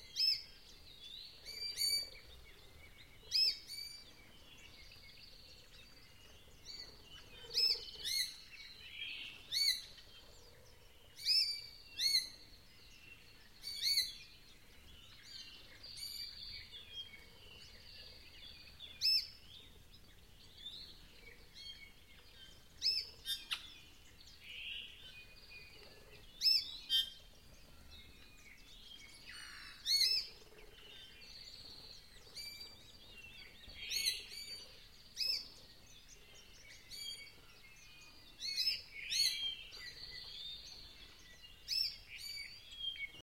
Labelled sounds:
Hawaii Creeper (Loxops mana)